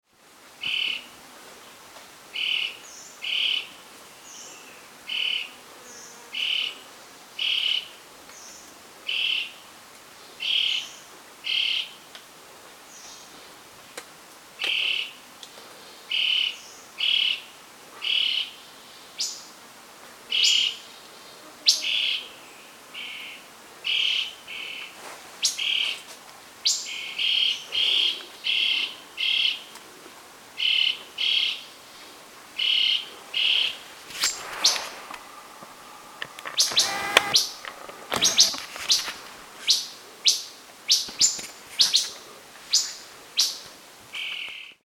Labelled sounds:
Buff-breasted Babbler (Pellorneum tickelli)
- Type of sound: alarm call, call
- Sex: female, male
- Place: Karimganj, Assam, India
- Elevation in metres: 110
- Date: 2019-02-03 15:00